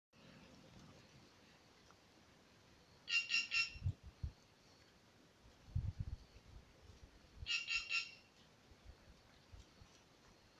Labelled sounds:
Inca Jay (Cyanocorax yncas)
- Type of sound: no se que sonido puede ser
- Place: PNN Tamá, Herrán, Norte de Santander, Colombia
- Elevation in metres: 2400
- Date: 2018-12-24 09:00
- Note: quiero identificar la especie de ese audio